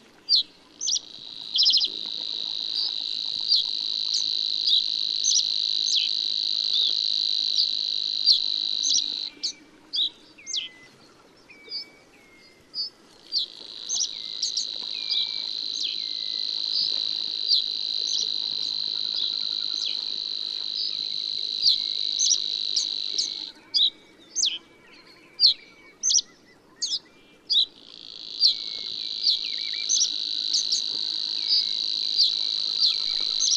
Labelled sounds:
Savi's Warbler (Locustella luscinioides)
- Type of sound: song